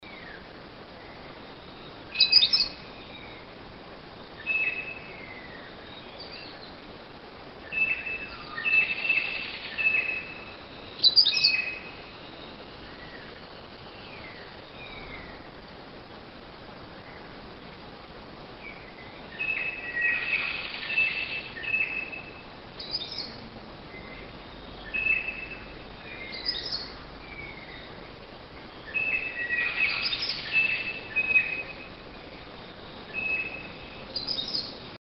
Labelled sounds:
Scaly-breasted Bulbul (Ixodia squamata)
- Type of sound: song
- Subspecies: webberi
- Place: Koto Parik Gadang Diateh, Kabupaten Solok Selatan, Sumatera Barat, Indonesia
- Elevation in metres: 1300
- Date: 2019-08-24 07:00